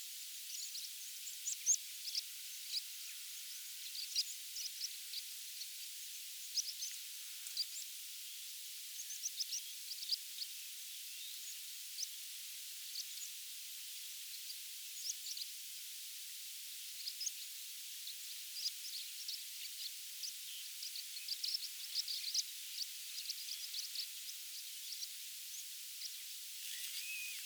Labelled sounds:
Meadow Pipit (Anthus pratensis)
- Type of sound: flight call